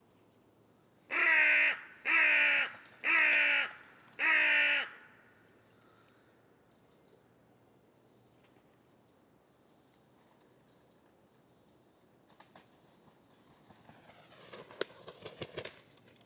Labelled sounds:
Carrion Crow (Corvus corone)
- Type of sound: call
- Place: Great Britain (near Capheaton), Northumberland, England, United Kingdom
- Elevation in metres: 190
- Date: 2014-01-04 08:30
- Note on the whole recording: birds leaving roost